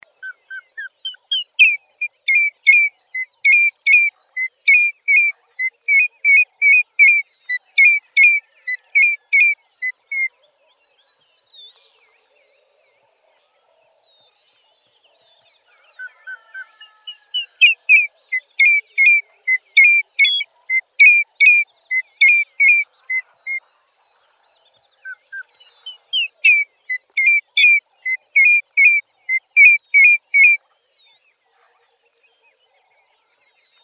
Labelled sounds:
African Grey Hornbill (Lophoceros nasutus)
- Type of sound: song
- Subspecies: dorsalis
- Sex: male
- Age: adult
- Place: Dordabis, Khomas Region, Namibia
- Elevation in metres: 1500
- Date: 1965-02-12 09:00